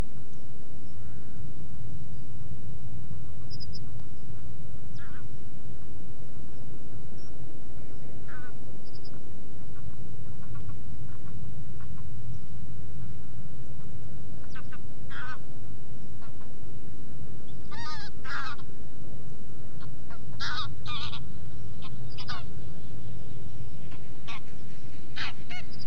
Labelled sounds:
Greylag Goose (Anser anser)
- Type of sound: flight call
- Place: Carne, Wexford, County Wexford, Ireland
- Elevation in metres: 0
- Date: 2022-11-16 07:30